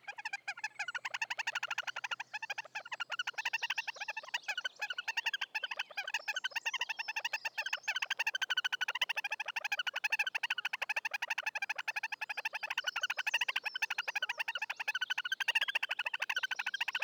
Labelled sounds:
Little Grebe (Tachybaptus ruficollis)